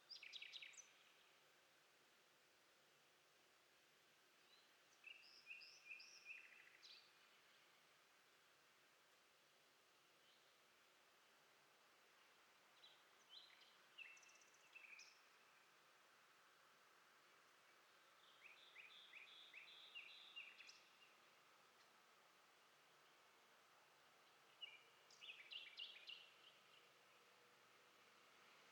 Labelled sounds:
Common Nightingale (Luscinia megarhynchos)
- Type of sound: song